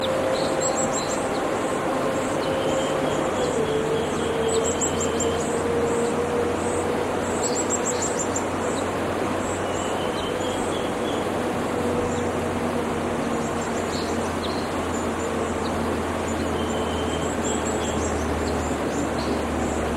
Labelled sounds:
Grey Thornbill (Acanthiza cinerea)
- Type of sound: song
- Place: Tembagapura, Freeport, Papua, Indonesia
- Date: 2002-04-17 08:20